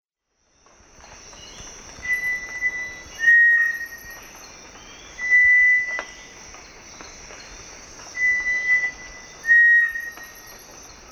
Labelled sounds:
Cinereous Tinamou (Crypturellus cinereus)
- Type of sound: duet?
- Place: Sucumbíos: 'Sacha Lodge', n bank Río Napo, Ecuador
- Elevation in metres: 220